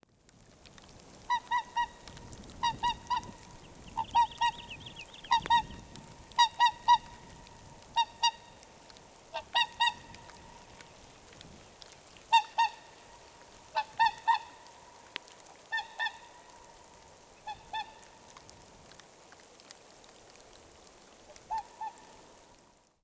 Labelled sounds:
Whooper Swan (Cygnus cygnus)
- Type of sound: flight call
- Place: Puhatu, Alutaguse Rural Municipality, Ida-Viru maakond, Estonia
- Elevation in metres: 40
- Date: 2023-04-30 05:30
- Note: HPF. Some rain on the background